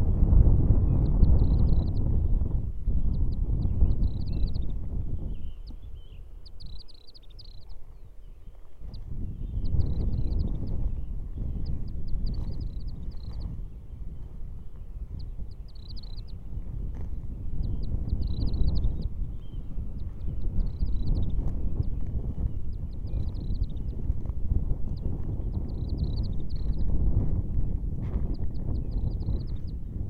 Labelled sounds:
Buff-winged Cinclodes (Cinclodes fuscus)
- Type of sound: song